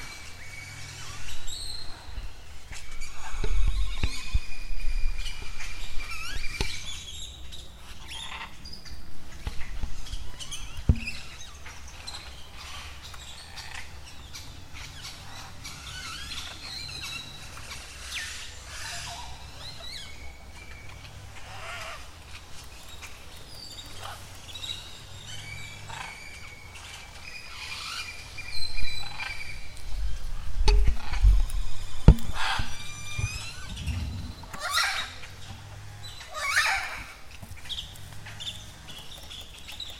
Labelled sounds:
Great-tailed Grackle (Quiscalus mexicanus)
- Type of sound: song